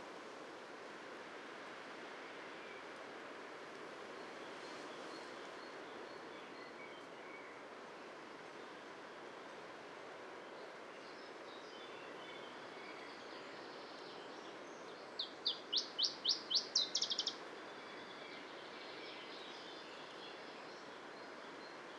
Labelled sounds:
Iberian Chiffchaff (Phylloscopus ibericus)
- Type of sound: song